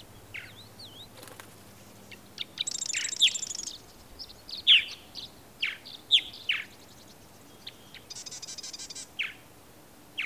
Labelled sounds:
Purple Martin (Progne subis)